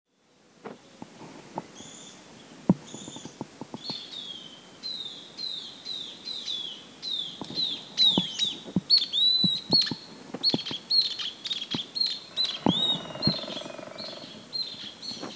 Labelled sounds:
Southern Beardless Tyrannulet (Camptostoma obsoletum)
- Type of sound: call, song
- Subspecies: sclateri
- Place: Reserva Natural La Ceiba (Zapotillo - Loja) Cabeza de Toro, Ecuador
- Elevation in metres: 460
- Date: 2014-09-05 06:30